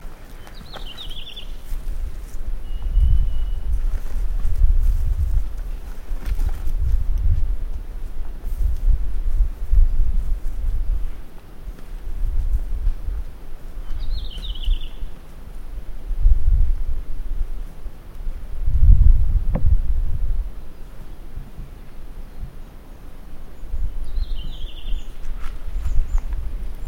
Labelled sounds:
Red-flanked Bluetail (Tarsiger cyanurus)
- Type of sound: song
- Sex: male
- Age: adult
- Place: Achzhalchinyy khorsho, Erdene, Töv, Mongolia
- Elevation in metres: 1900
- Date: 2023-05-15 09:53